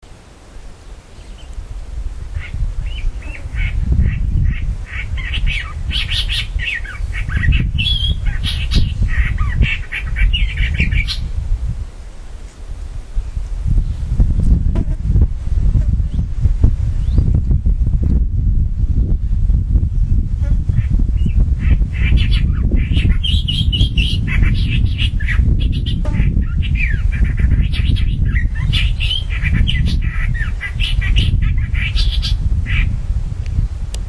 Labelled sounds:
Saipan Reed Warbler (Acrocephalus hiwae)
- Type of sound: song
- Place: Alamagan, Micronesia
- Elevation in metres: 90
- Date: 2010-05-21 09:30
- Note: Same bird as XC351544